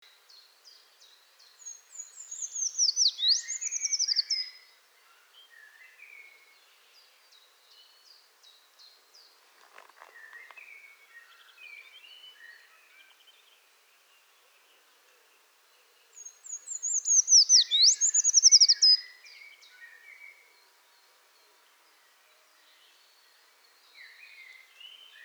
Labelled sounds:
Eurasian Treecreeper (Certhia familiaris)
- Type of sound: song
- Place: La Piarre, Hautes-Alpes, Provence-Alpes-Côte d'Azur, France
- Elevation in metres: 950
- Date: 2013-04-18 09:00